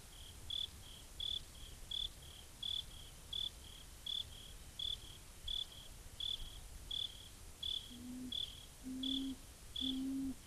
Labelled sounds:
Tawny Frogmouth (Podargus strigoides)
- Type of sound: call